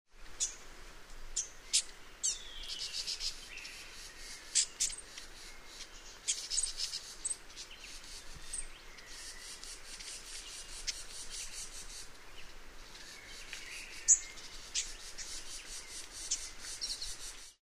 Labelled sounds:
Tasmanian Thornbill (Acanthiza ewingii)
- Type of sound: call
- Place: Waterfall Creek State Reserve, Bruny, Tasmania, Australia
- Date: 2023-10-31 07:00